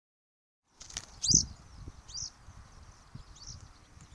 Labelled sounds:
Western Yellow Wagtail (Motacilla flava)
- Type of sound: flight call
- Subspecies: feldegg
- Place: Bnei Shimon Regional Council, Southern District, Israel
- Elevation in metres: 220
- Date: 2013-09-02 07:30